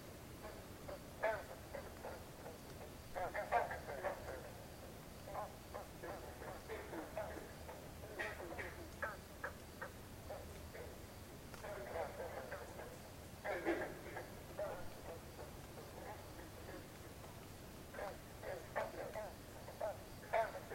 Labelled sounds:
Bronze Frog (Aquarana clamitans)
- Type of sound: advertisement call